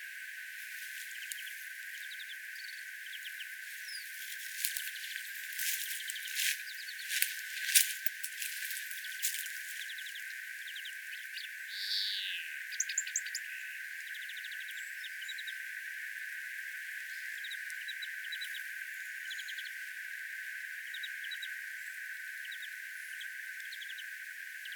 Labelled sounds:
European Greenfinch (Chloris chloris)
- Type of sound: song